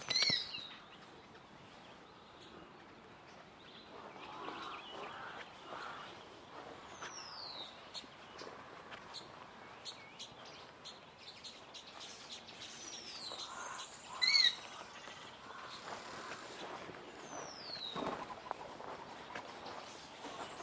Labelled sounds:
Knysna Woodpecker (Campethera notata)
- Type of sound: call
- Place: Grahamstown, Western District, Eastern Cape, South Africa
- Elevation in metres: 600
- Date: 2016-09-07 15:00
- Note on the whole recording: Bird seen and heard calling in between foraging for insects on the bark of a large tree